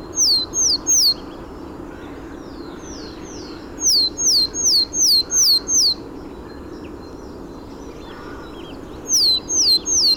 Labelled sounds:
Willow Tit (Poecile montanus)
- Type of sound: song